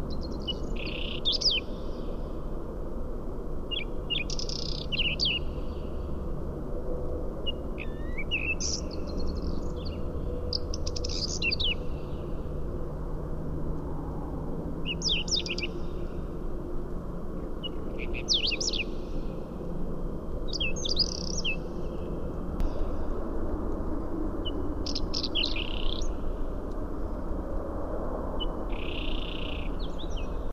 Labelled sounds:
Whinchat (Saxicola rubetra)
- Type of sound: Song